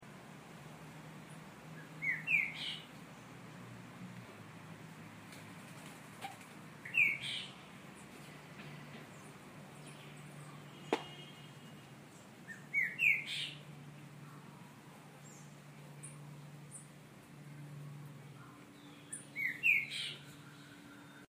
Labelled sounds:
Streaked Saltator (Saltator striatipectus)
- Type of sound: subsong
- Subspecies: peruvianus
- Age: adult
- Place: Lurigancho-Chosica (near Lima), Provincia de Lima, Municipalidad Metropolitana de Lima, Peru
- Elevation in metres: 460
- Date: 2021-02-10 07:30